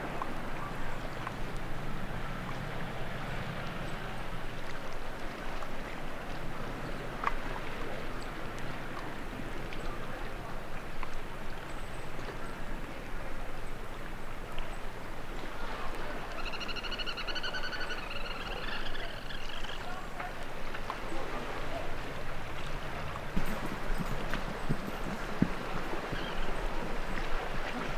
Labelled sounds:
Black Turnstone (Arenaria melanocephala)
- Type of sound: call